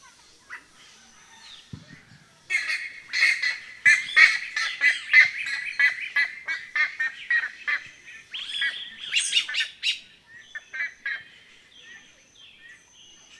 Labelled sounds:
Buff-necked Ibis (Theristicus caudatus)
- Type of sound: flight call
- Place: Comunidad Mapoy, Tame, Arauca, Colombia
- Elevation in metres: 198
- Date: 2015-04-03 18:00